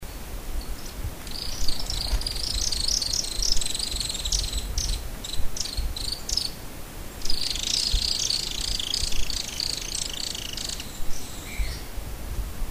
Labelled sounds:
Thorn-tailed Rayadito (Aphrastura spinicauda)
- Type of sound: song
- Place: Refugio Neumeyer, Valle Challhuaco, Bariloche, Rio Negro, Argentina
- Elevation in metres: 1300
- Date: 2012-03-24